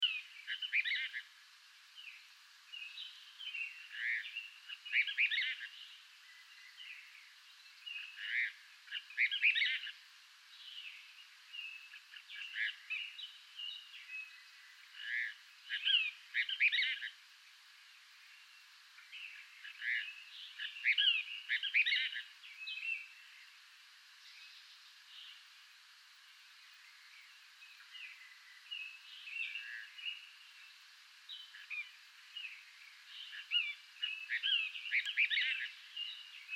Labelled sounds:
Cassin's Kingbird (Tyrannus vociferans)
- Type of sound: dawn song
- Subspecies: vociferans
- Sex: male
- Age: adult
- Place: Lower Eagle Creek, Greenlee County, Arizona, United States
- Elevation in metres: 1100
- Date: 2020-05-29 04:20
- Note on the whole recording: from cottonwood canopy